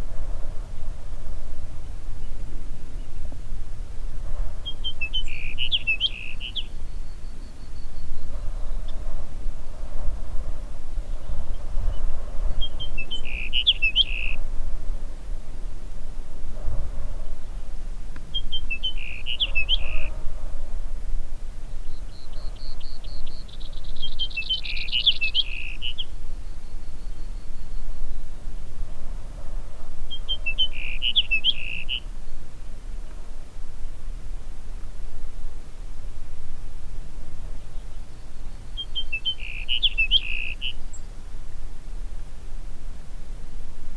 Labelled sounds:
Sagebrush Sparrow (Artemisiospiza nevadensis)
- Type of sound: song